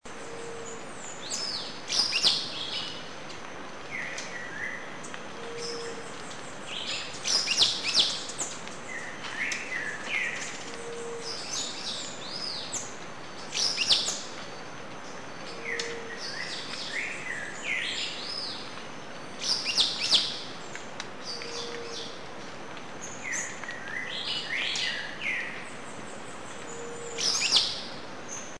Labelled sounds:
Yellow-green Grosbeak (Caryothraustes canadensis)
- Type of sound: song
- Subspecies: frontalis
- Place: Engenho Cachoeira Linda, Barreiros, Pernambuco, Brazil
- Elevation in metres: 50
- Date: 2004-10-11 10:00
- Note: canopy, in an atlantic forest fragment. Not seen